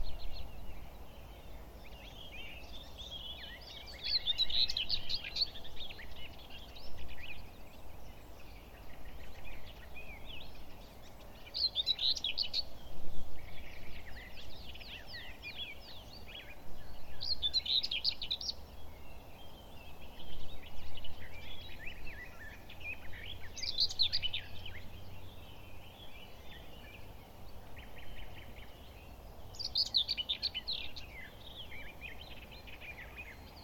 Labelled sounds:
Common Whitethroat (Curruca communis)
- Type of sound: song